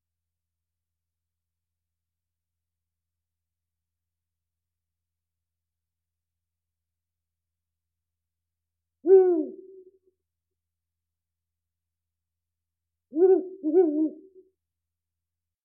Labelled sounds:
Ural Owl (Strix uralensis)
- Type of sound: call